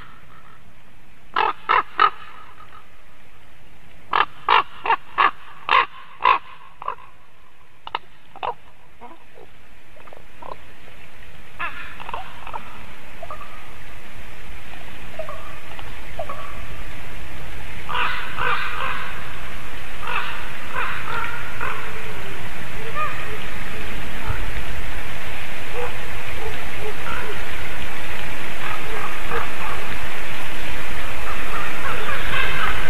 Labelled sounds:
Northern Raven (Corvus corax)